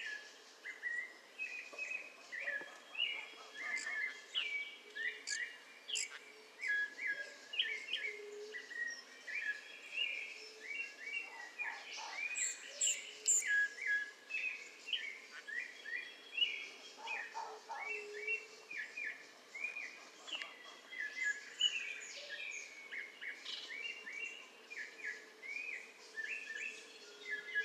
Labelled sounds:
White-throated Thrush (Turdus assimilis)
- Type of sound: song